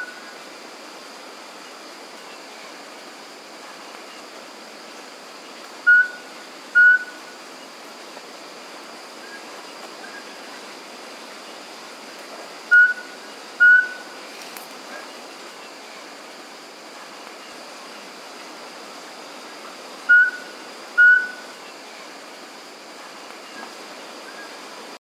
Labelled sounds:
Mountain Scops Owl (Otus spilocephalus)
- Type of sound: song